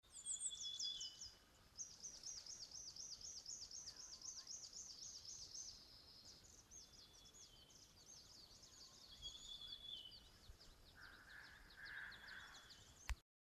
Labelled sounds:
Fire-capped Tit (Cephalopyrus flammiceps)
- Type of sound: song
- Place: Bhulkan, Chamoli, Uttarakhand, India
- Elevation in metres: 2900
- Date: 2015-04-10 13:30